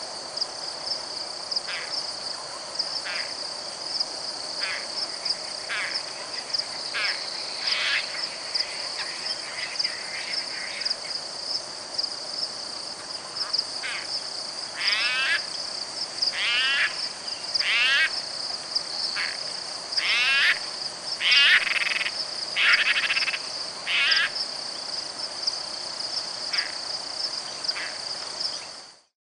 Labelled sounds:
Broad-billed Roller (Eurystomus glaucurus)
- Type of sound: call